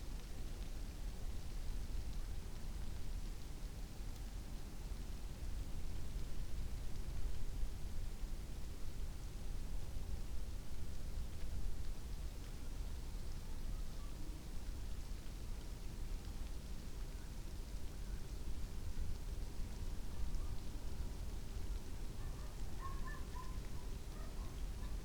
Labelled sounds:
Tawny Owl (Strix aluco)